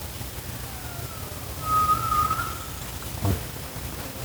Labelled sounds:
Thicket Tinamou (Crypturellus cinnamomeus)
- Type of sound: song
- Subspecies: occidentalis
- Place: Cosalá, Cosalá, Sinaloa, Mexico
- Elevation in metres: 460
- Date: 2019-09-06 08:00
- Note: MOTO g5Plus y app RecForge II